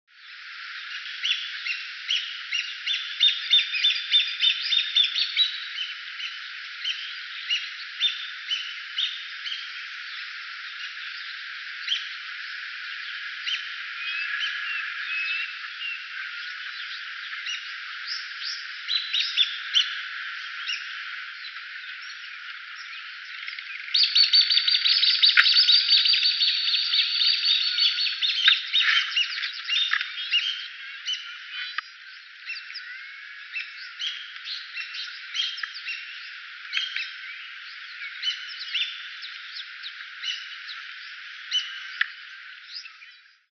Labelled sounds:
Crowned Hornbill (Lophoceros alboterminatus)
- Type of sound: call, flight call
- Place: Saimo Hills View Resort, Tugen Hills, Kenya
- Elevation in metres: 1950
- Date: 2014-11-08 08:00
- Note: Pair of birds